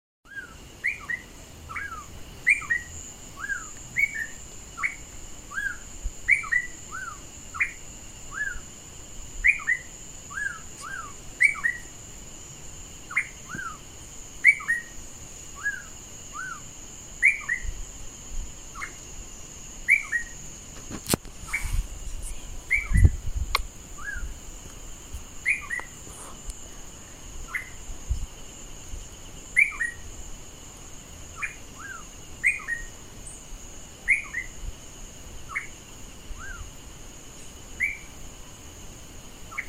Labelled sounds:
Rosy Thrush-tanager (Rhodinocichla rosea)
- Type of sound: begging call
- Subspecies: harterti
- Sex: female, male
- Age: adult
- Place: Ibague, Tolima, Colombia
- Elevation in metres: 1600
- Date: 2021-03-14 12:00